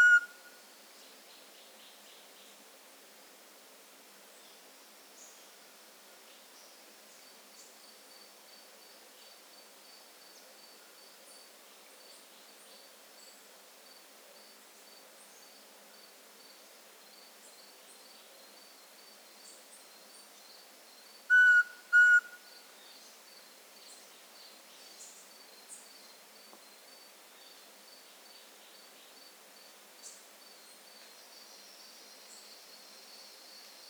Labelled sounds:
East Brazilian Pygmy Owl (Glaucidium minutissimum)
- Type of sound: song